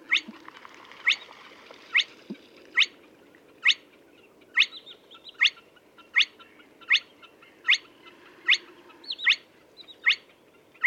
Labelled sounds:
Spotted Crake (Porzana porzana)
- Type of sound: song